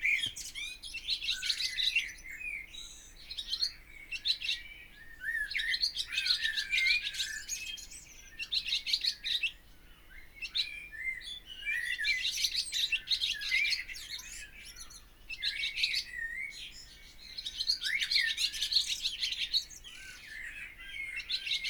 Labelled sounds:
Barn Swallow (Hirundo rustica)
- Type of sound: song